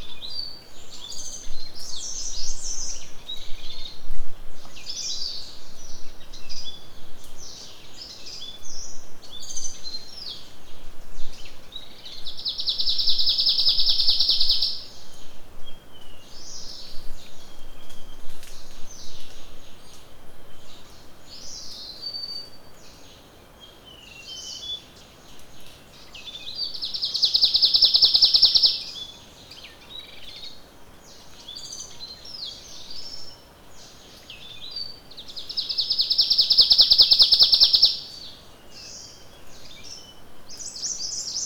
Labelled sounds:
Hume's Treecreeper (Certhia manipurensis)
- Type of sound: song